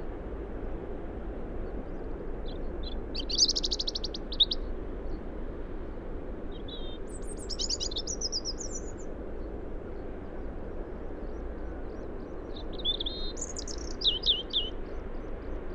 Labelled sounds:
European Robin (Erithacus rubecula)